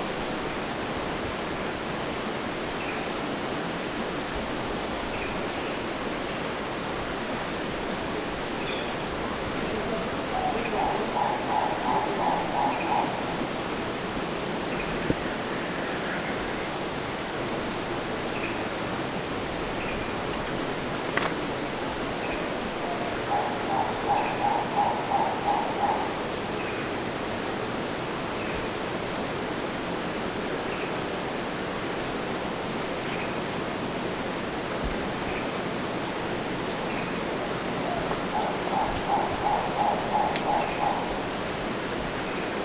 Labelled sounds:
Livingstone's Turaco (Tauraco livingstonii)
- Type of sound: song